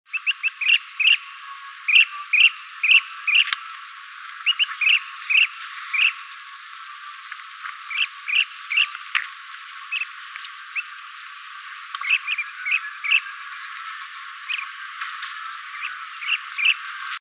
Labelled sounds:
Blue-tailed Bee-eater (Merops philippinus)
- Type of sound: flight call
- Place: Nyaung-U, Nyaung-U, Mandalay Region, Myanmar
- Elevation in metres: 80
- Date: 2018-03-31 10:00